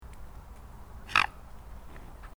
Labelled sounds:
Mute Swan (Cygnus olor)
- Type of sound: call
- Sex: male
- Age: adult
- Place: Great Britain, Rutland, England, United Kingdom
- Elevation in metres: 110
- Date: 2021-01-02 11:30
- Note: Call from male of pair preening on canal bank